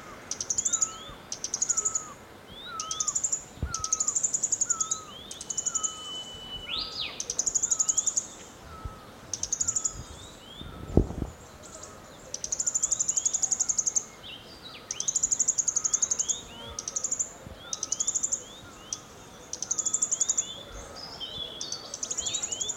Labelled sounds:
Fire-breasted Flowerpecker (Dicaeum ignipectus)
- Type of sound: song